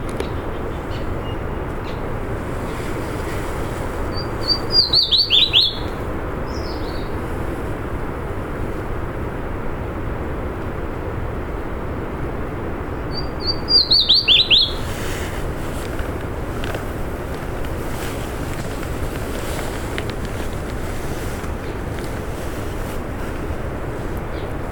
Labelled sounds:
Chestnut-crowned Bush Warbler (Cettia major)
- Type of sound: song
- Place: Hailuogou, Minya Konka, Sichuan, China
- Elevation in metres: 2800
- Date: 2017-05-06 12:00